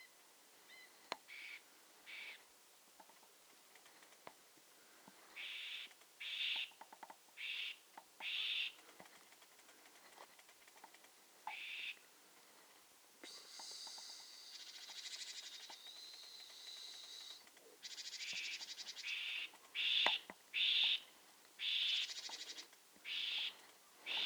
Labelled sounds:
Corsican Nuthatch (Sitta whiteheadi)